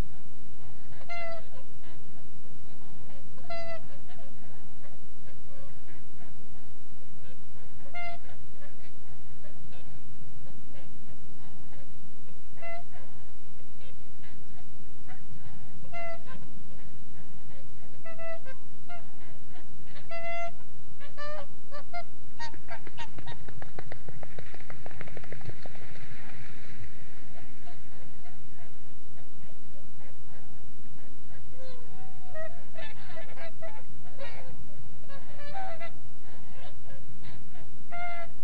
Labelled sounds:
Whooper Swan (Cygnus cygnus)
- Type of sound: nocturnal flight call